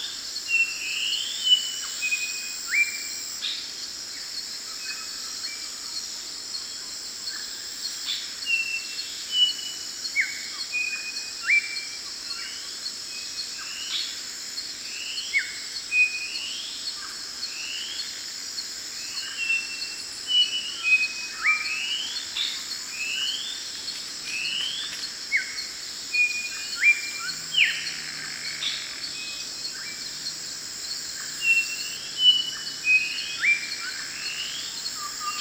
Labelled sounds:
Grey Whistler (Pachycephala simplex)
- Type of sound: song